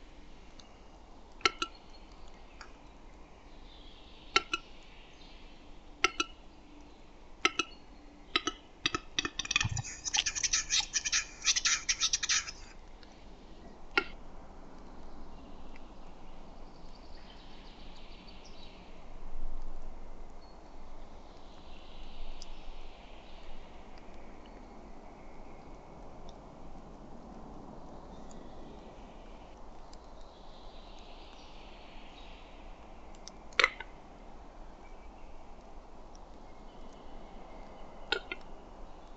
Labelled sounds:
Western Capercaillie (Tetrao urogallus)